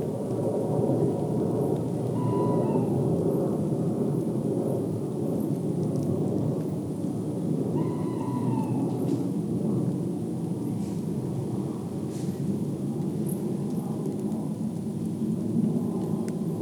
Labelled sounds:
Tawny Owl (Strix aluco)
- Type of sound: song